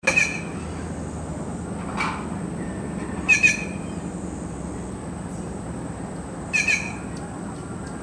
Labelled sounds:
Black-chested Jay (Cyanocorax affinis)
- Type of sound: call
- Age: adult
- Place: Melgar, Melgar, Tolima, Colombia
- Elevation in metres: 360
- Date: 2022-10-04 08:00